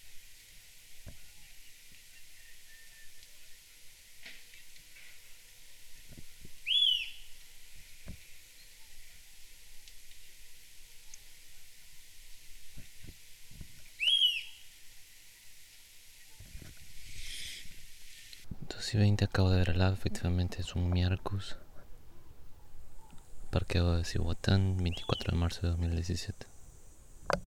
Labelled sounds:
Nutting's Flycatcher (Myiarchus nuttingi)
- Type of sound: call